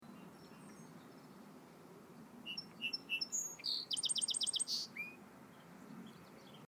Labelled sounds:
Song Sparrow (Melospiza melodia)
- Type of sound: song
- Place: San Gabriel River, Duarte, Los Angeles County, California, United States
- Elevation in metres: 700
- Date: 2014-04-28 09:19
- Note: Trimmed 10 seconds from beginning of recording (silence). dry chaparral riverbed near the Encanto Park Bridge. bird sang and received answer in reply; this went on for 10-15 minutes A picture of this bird: